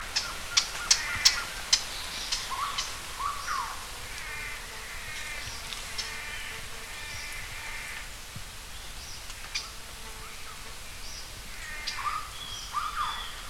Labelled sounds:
Oustalet's Tyrannulet (Phylloscartes oustaleti)
- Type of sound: call
- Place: Intervales National Park, Sao Paulo, Brazil
- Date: 2004-08-06 08:45
- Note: ID certainty 100%. (Archiv. tape 331 side B track 45 seq. A)